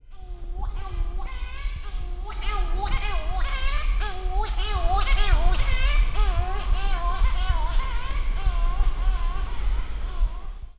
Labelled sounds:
Cory's Shearwater (Calonectris borealis)
- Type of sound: flight call, song
- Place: Lomba da Fazenda, Açores, Portugal
- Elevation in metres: 80
- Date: 2018-06-26 22:00